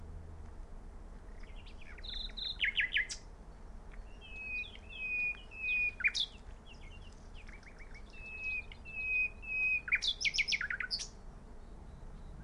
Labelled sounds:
Common Nightingale (Luscinia megarhynchos)
- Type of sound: song
- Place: Main-Tauber-Kreis (near Niederstetten), Stuttgart, Baden-Württemberg, Germany
- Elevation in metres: 400
- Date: 2019-04-15 12:17